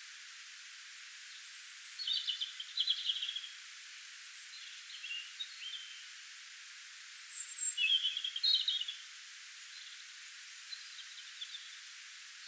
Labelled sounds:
European Robin (Erithacus rubecula)
- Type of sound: song